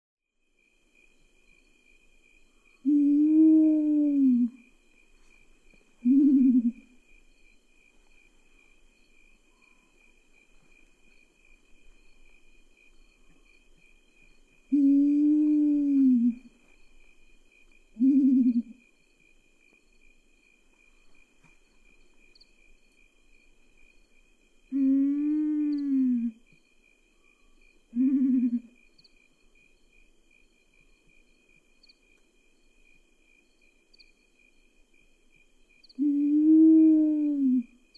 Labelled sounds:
Arabian Eagle-Owl (Bubo milesi)
- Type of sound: song
- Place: Taqah, Dhofar Governorate, Oman
- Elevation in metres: 140
- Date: 2023-01-28 19:00